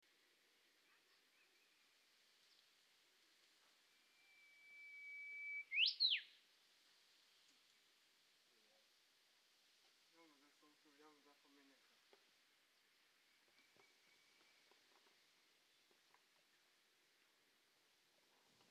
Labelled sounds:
Brown-flanked Bush Warbler (Horornis fortipes)
- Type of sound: song
- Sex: male
- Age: adult
- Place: Haiwan Forest Park, Fengxian, Shanghai, China
- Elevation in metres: 0
- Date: 2019-05-12 9:34